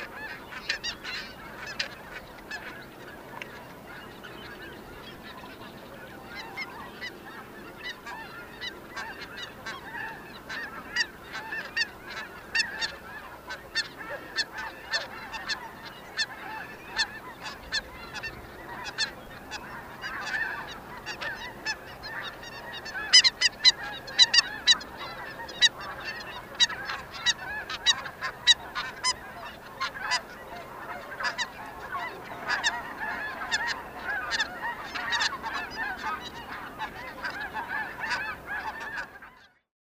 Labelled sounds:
Ross's Goose (Anser rossii)
- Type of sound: call